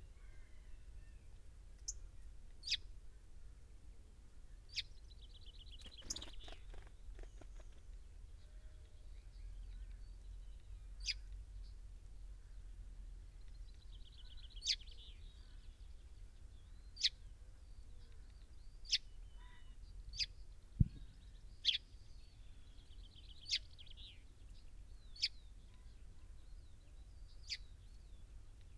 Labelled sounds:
Eurasian Tree Sparrow (Passer montanus)
- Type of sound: call